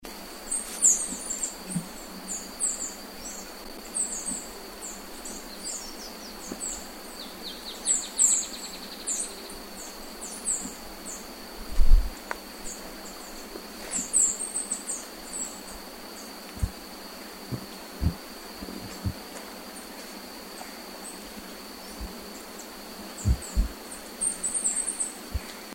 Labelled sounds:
Brassy-breasted Tanager (Tangara desmaresti)
- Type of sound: song
- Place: Serra do Lopo, Extrema, Minas Gerais State, Brazil
- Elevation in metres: 1600
- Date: 2011-01-27 11:00